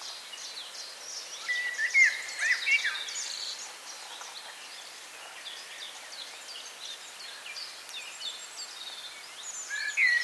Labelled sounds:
Common Blackbird (Turdus merula)
- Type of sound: song